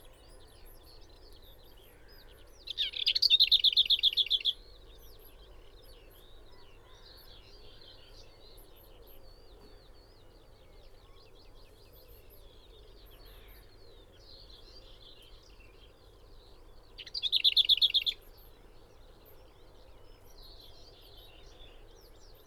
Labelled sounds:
Lesser Whitethroat (Curruca curruca)
- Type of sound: song
- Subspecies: curruca
- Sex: male
- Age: adult
- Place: Ryedale District (near Weaverthorpe), North Yorkshire, England, United Kingdom
- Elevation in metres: 90
- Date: 2022-04-29 06:02
- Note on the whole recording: Lesser whitethroat song ... dpa 4060s in parabolic to MIxPre3 ... not edited ... background noise